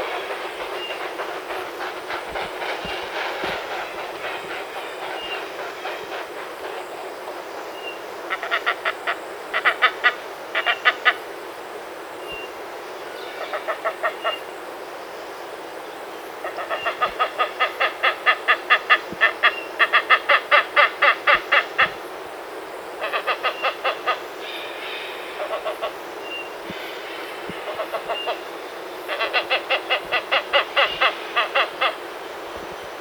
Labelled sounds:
Blyth's Hornbill (Rhyticeros plicatus)
- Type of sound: call